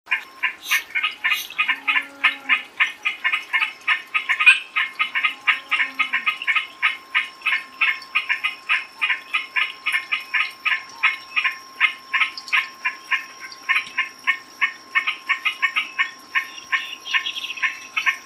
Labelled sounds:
Henna-capped Foliage-gleaner (Clibanornis rectirostris)
- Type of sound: song
- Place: Setor Samambaia, mata seca, perto da UFG-Agronomia, Goiânia-Goiás, Brazil
- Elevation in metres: 750
- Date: 2017-11-15 07:35